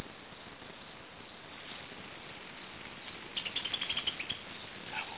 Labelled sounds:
Yellow-headed Manakin (Chloropipo flavicapilla)
- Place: DMI Agualinda, Apia, Risaralda, Colombia
- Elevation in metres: 2050